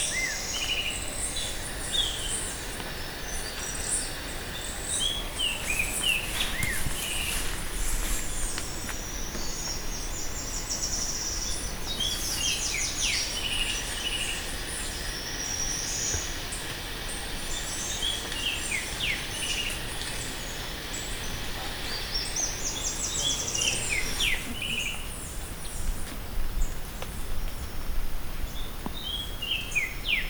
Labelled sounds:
Black-thighed Grosbeak (Pheucticus tibialis)
- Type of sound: song